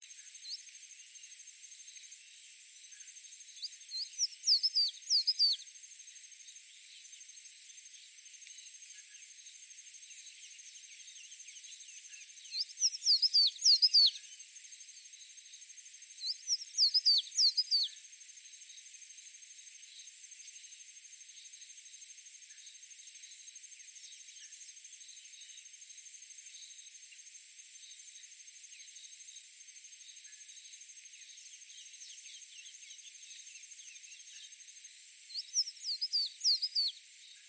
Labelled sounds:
Ruddy-breasted Seedeater (Sporophila minuta)
- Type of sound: song
- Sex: male
- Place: Reserva Natural La Montaña del Ocaso, Quimbaya, Quindío, Colombia
- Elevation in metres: 1000
- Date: 2010-04-25 09:30
- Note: Macho en pastos altos